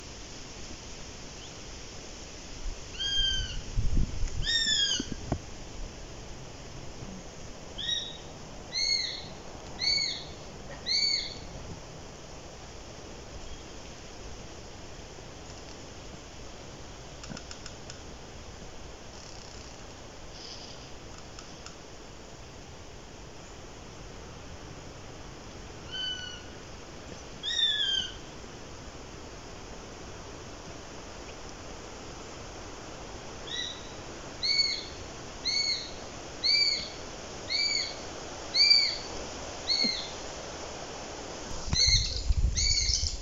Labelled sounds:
Eurasian Sparrowhawk (Accipiter nisus)
- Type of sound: begging call
- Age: juvenile
- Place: Recoaro Terme, Province of Vicenza, Veneto, Italy
- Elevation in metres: 900
- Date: 2021-08-01 10:30